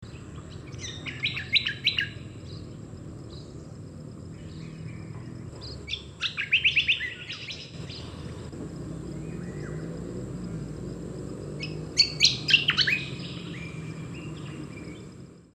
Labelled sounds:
Indonesian Honeyeater (Lichmera limbata)
- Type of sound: song
- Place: Bali Botanical Gardens, Candikuning, Bali, Indonesia
- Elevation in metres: 1300
- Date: 2009-08-04 9:00
- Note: Bird singing in some medium high bushes in park-like surroundings. Recording equipment: Telinga Pro 7 Stereo Dat Mic, Tascam HD P2